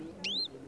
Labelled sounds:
Western Bonelli's Warbler (Phylloscopus bonelli)
- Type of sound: call
- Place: Tréogat, Finistère, Bretagne, France
- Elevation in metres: 0
- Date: 2020-09-12 10:00
- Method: field recording, in the hand
- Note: Individu capturé à la station de baguage de Trunvel